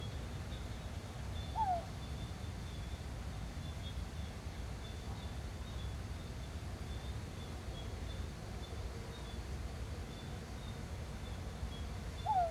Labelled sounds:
Collared Scops Owl (Otus lettia)
- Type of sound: call
- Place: Datong Village, Meilan District, Haikou, Hainan, China
- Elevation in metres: 10
- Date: 2023-02-28 18:30